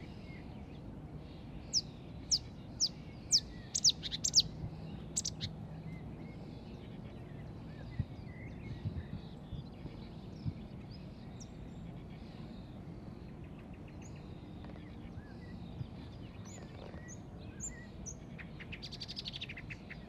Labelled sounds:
Marsh Warbler (Acrocephalus palustris)
- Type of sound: song
- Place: Ustya, Mykolaivs'kyi district, L'vivs'ka oblast, Ukraine
- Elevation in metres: 260
- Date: 2023-06-08 19:30